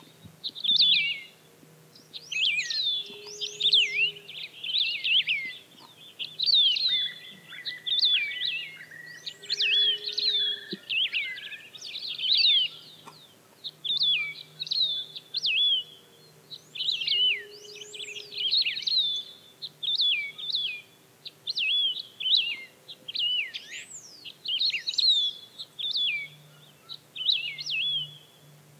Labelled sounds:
Wedge-tailed Grass Finch (Emberizoides herbicola)
- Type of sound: song
- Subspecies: herbicola
- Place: Pompéu, Pompéu, Minas Gerais, Brazil
- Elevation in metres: 700
- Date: 2022-09-09 06:45